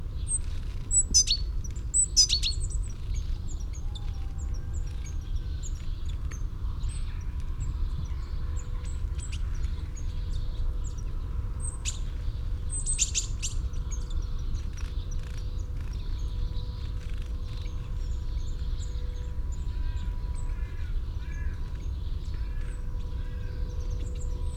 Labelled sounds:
Great Tit (Parus major)
- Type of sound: call
- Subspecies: newtoni
- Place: Ryedale District (near Helperthorpe), North Yorkshire, England, United Kingdom
- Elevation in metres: 80
- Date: 2009-02-03